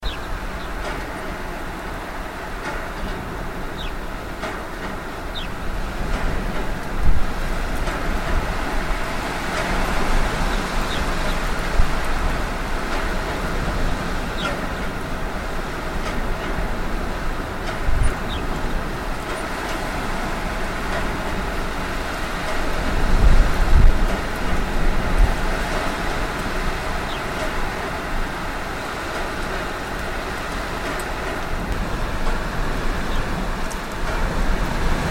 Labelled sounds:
Sclater's Lark (Spizocorys sclateri)
- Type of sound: call
- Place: Aberdeen Plain, Western District, Eastern Cape, South Africa
- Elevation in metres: 750
- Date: 2016-12-31 15:00